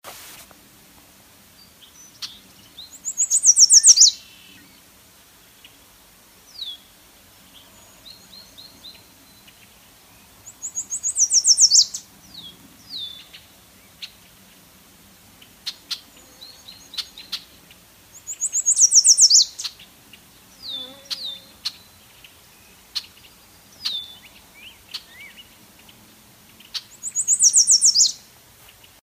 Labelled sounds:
American Yellow Warbler (Setophaga aestiva)
- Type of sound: song
- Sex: male
- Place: Mason Valley Wildlife Management Area, Lyon County, Nevada, United States
- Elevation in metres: 1300
- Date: 2016-07-05 07:00
- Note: About 10ft up in a large riparian willow thicket. Amplified and high pass filter with Audacity